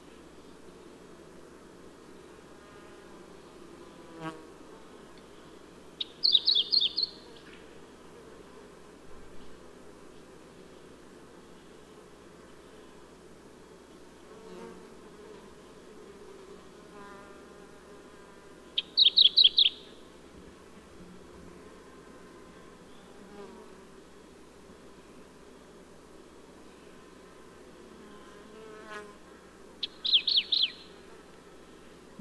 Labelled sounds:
Sulphur-bellied Warbler (Phylloscopus griseolus)
- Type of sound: song